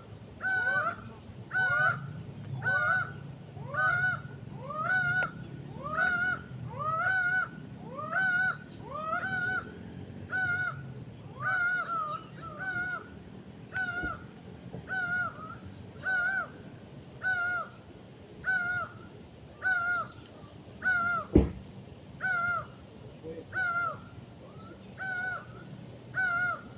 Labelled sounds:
Laughing Falcon (Herpetotheres cachinnans)
- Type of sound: song